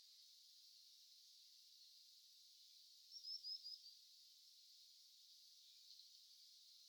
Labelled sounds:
Common Sandpiper (Actitis hypoleucos)
- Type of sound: flight call, nocturnal flight call
- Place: Ipswich, Suffolk, England, United Kingdom
- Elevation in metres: 10
- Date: 2020-09-14 21:30
- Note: Recorded on nocmig